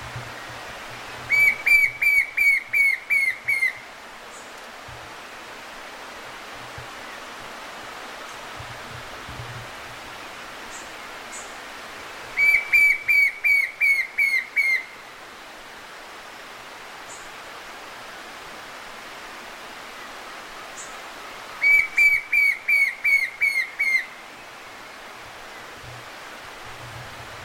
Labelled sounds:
White-shouldered Fire-eye (Pyriglena leucoptera)
- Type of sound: song